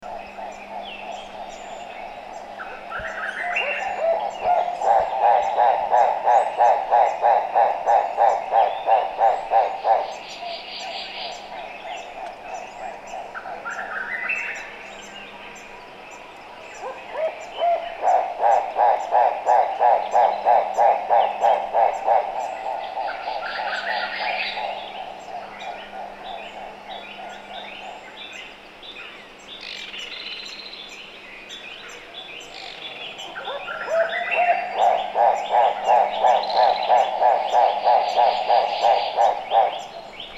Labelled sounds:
Livingstone's Turaco (Tauraco livingstonii)
- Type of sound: song
- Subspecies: livingstonii
- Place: Zomba Plateau, Southern Region, Malawi
- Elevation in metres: 1500
- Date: 2015-12-08 06:29